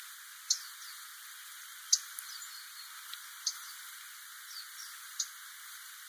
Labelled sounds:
MacGillivray's Warbler (Geothlypis tolmiei)
- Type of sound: call
- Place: Yuma East Wetlands, Yuma, Arizona, United States
- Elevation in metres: 40
- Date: 2020-04-06 09:30